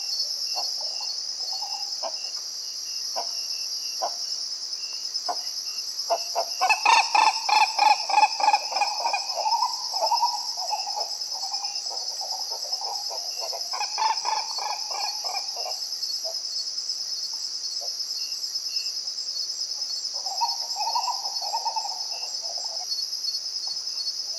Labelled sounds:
Green Ibis (Mesembrinibis cayennensis)
- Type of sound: call, flight call, nocturnal flight call
- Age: adult
- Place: Inajá, State of Paraná, Brazil
- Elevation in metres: 280
- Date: 2021-05-26 18:30